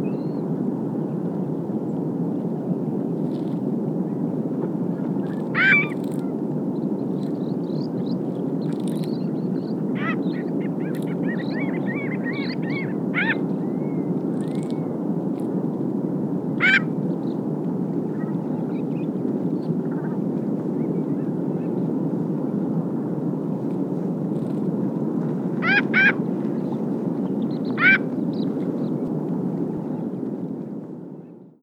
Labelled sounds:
Marbled Godwit (Limosa fedoa)
- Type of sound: call